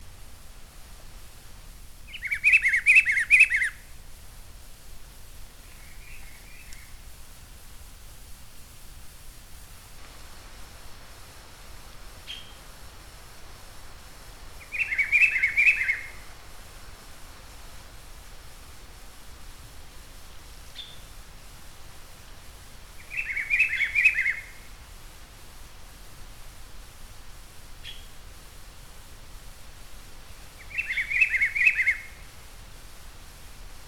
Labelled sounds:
Rufous-browed Peppershrike (Cyclarhis gujanensis)
- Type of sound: song
- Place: Algulhas Negras road, Rio de Janeiro, Brazil
- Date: 2004-07-31 09:00
- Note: ID certainty 100%. (Archiv. tape 328 side B track 29 seq. A)